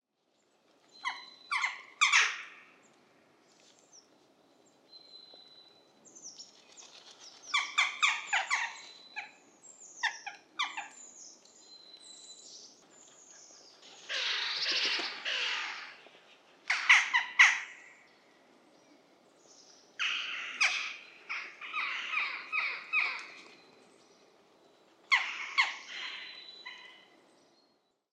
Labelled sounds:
Western Jackdaw (Coloeus monedula)
- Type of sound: call
- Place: Baggböle, Umeå, Västerbottens län, Sweden
- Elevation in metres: 10
- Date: 2024-03-03 08:00